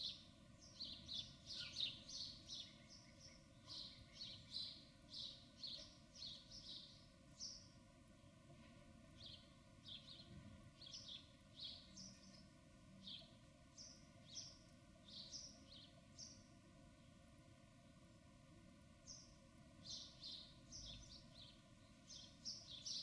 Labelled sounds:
House Sparrow (Passer domesticus)